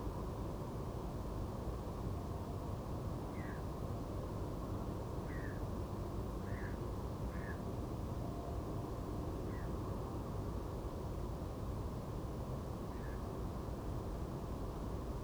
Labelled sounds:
Black-headed Gull (Chroicocephalus ridibundus)